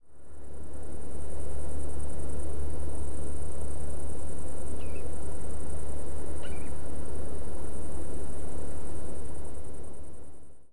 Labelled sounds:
Common Ringed Plover (Charadrius hiaticula)
- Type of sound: nocturnal flight call
- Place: Landsort, Nynäshamn Municipality, Stockholms län, Sweden
- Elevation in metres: 10
- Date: 2022-08-16 02:30